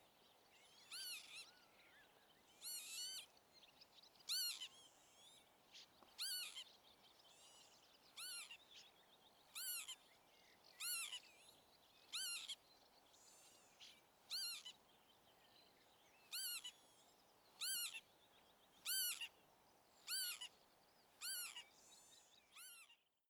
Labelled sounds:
Northern Lapwing (Vanellus vanellus)